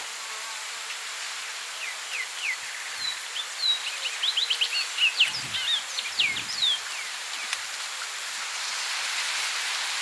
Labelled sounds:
Great-billed Seed Finch (Sporophila maximiliani)
- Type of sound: song
- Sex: male
- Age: adult
- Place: Beni Department, Bolivia
- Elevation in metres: 160
- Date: 2022-01-30 15:10